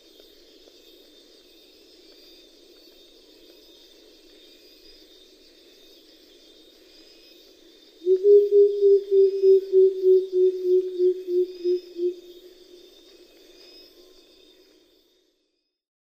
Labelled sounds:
Black-throated Coucal (Centropus leucogaster)
- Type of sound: song